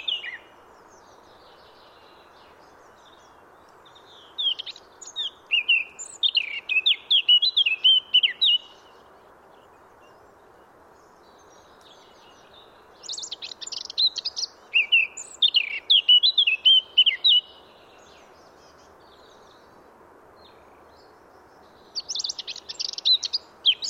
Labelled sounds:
Eurasian Blackcap (Sylvia atricapilla)
- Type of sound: song